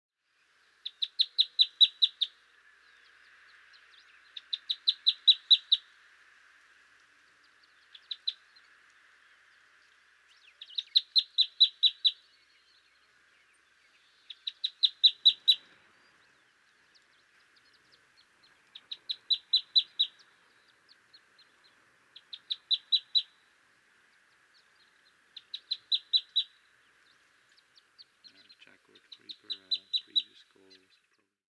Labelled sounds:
Chaco Earthcreeper (Tarphonomus certhioides)
- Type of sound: song
- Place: North-east of La Para, Mar Chiquita, Córdoba, Argentina
- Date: 2013-10-28 17:00